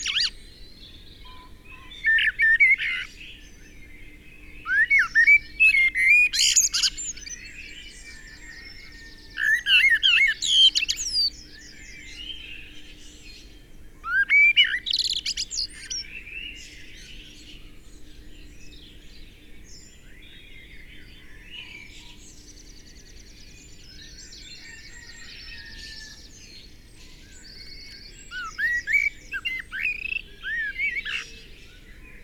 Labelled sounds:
Common Blackbird (Turdus merula)